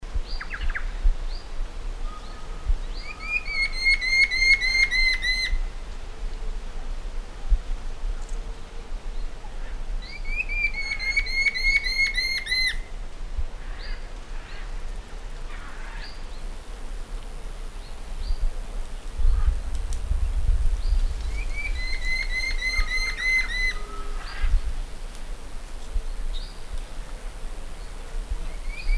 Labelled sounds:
Red-billed Scythebill (Campylorhamphus trochilirostris)
- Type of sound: song
- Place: Yacuma province, Beni department, Bolivia
- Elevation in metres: 140
- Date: 2006-08-30 17:05
- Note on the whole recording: part of a much longer (7+ min.) cut